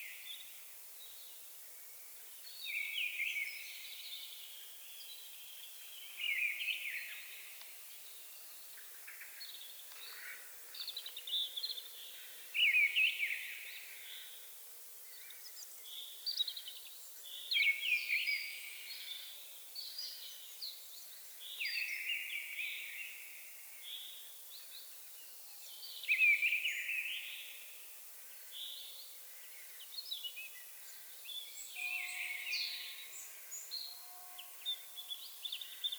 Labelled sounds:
Mistle Thrush (Turdus viscivorus)
- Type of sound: song